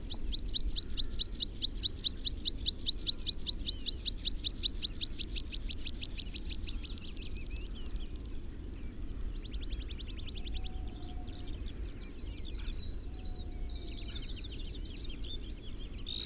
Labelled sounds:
Meadow Pipit (Anthus pratensis)
- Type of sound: song
- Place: Argyll and Bute, Scotland, United Kingdom
- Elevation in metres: 0
- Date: 2018-05-25 05:35
- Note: Meadow pipit song ... not filtered ... parabolic ... background noise